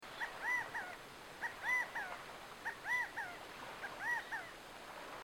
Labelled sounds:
California Quail (Callipepla californica)
- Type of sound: call
- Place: Te Kouma, Thames-Coromandel District, Waikato, New Zealand
- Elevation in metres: 10
- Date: 2017-09-30 11:00
- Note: A bird calling from undergrowth next to a beach